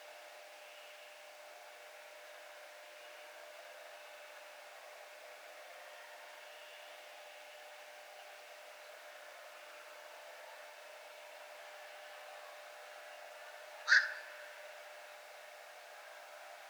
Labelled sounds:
Black-crowned Night Heron (Nycticorax nycticorax)